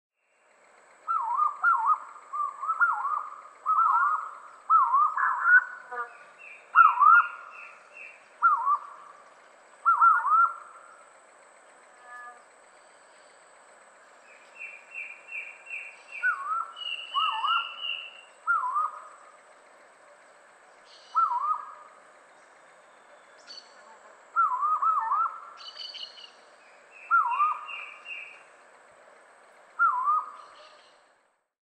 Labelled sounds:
Purple-throated Fruitcrow (Querula purpurata)